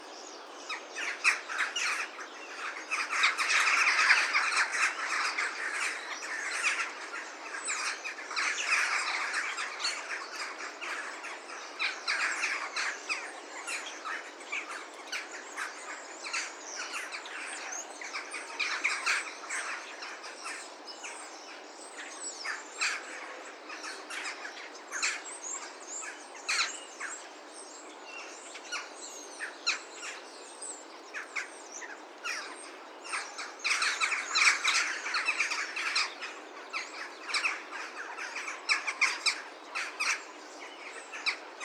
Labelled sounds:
Western Jackdaw (Coloeus monedula)
- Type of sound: call
- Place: Parque del agua, Zaragoza, Aragón, Spain
- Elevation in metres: 240
- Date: 2015-02-27 18:00
- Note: Dormidero